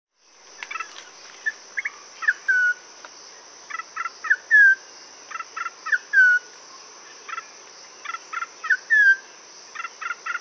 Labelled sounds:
Black-capped Bulbul (Rubigula melanicterus)
- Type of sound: call
- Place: Kudawa area, Sri Lanka
- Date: 2016-04-01 8:00